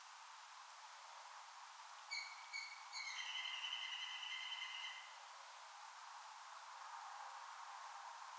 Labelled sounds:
Little Grebe (Tachybaptus ruficollis)
- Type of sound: flight call
- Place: tuin Guus, Amsterdam, Laplacestraat, Netherlands
- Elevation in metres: 0
- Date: 2019-07-03 02:58
- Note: Recorded in an urban garden in Amsterdam-Watergraafsmeer (east part of the city), surrounded by houses of 10 meters high. The garden itself is at 5 meter below sea level ... very close and/or very low flying